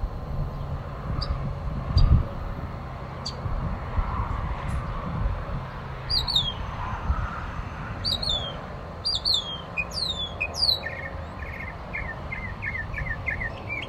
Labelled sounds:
Northern Mockingbird (Mimus polyglottos)